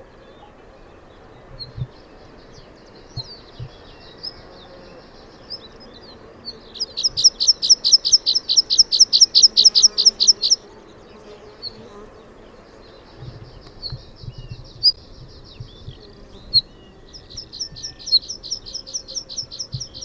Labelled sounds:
Water Pipit (Anthus spinoletta)
- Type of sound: song